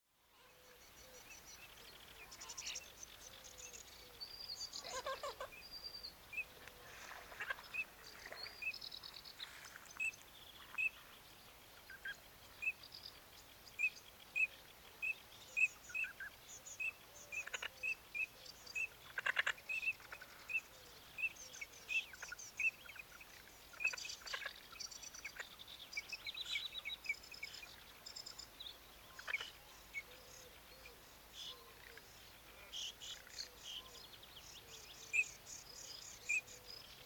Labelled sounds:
Eurasian Teal (Anas crecca)
- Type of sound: call
- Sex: female, male
- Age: adult
- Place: Skåraviken, Nyköping Municipality, Södermanlands län, Sweden
- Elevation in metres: 20
- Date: 2022-06-07
- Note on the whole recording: Grabado en laguna con orillas despejadas. Archivo amplificado para su mejor audición